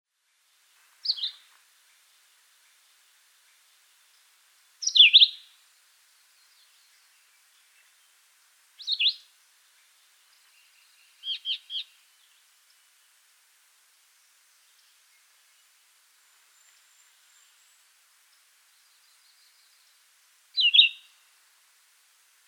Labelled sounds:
Philadelphia Vireo (Vireo philadelphicus)
- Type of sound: call, song
- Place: Parc national des Grands-Jardins, Charlevoix, Québec, Canada
- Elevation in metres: 700
- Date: 2014-06-08 08:24
- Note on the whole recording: Same individual featured in XC186318. Habitat: young mixed forest, mature coniferous forest